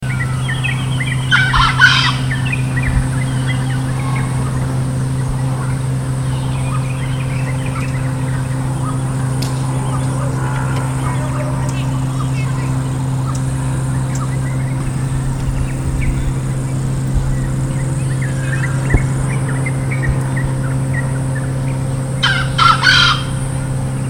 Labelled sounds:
Green Junglefowl (Gallus varius)
- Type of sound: call
- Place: Bedugul, Tabanan, Bali, Indonesia
- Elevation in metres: 1400
- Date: 2015-09-27 18:00
- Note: Same area as the yesterday morning record